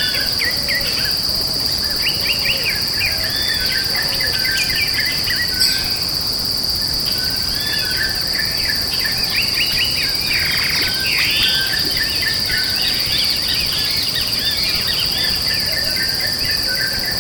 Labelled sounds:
Blue-grey Saltator (Saltator coerulescens)